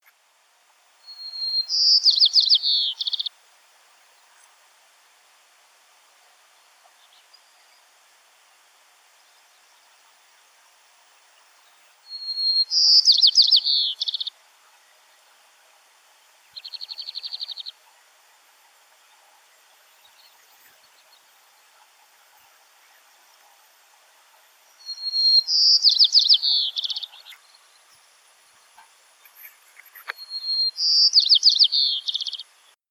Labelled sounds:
White-crowned Sparrow (Zonotrichia leucophrys)
- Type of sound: song
- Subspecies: pugetensis
- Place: FR-2061, Deschutes National Forest, Deschutes County, Oregon, United States
- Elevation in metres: 1000
- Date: 2014-06-22 07:30
- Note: Grabbed from video with Canon PowerShot SX50 HS, filtered and edited for handling noise and for a shorter interval with Audacity. This dialect is very different from the birds in the Willamette Valley to the coast, but it's an astonishingly close match to recordings from the Puget Sound area and Vancouver Island. Yellow bill, narrower white lateral head stripes, and pale gray lores and supraloral were obvious in the field. Oriantha does not occur anywhere near here, despite the range map here, which is incorrect. The tongue extending down from NE Oregon should stop east of Bend and Prineville (not connect to the Cascades) and then extend southward from there to connect to the north-central and northeastern California populations. And considering the dialect of this bird, there should be a narrow finger extending southward through the Washington and Oregon Cascades